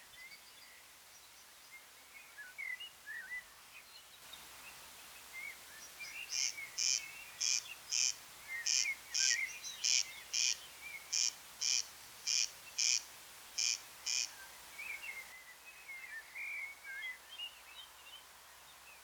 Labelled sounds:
Corn Crake (Crex crex)
- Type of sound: song